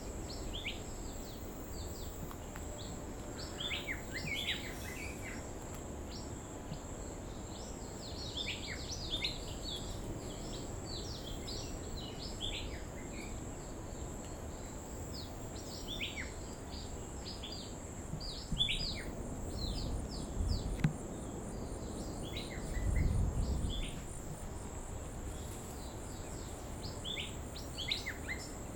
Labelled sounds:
Melanesian Whistler (Pachycephala chlorura)
- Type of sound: song